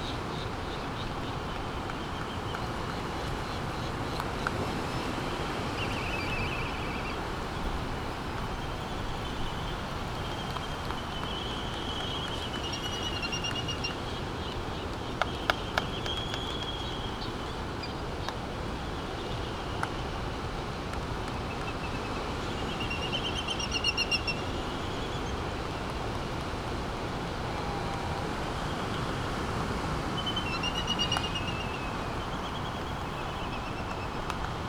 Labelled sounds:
Laysan Albatross (Phoebastria immutabilis)
- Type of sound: display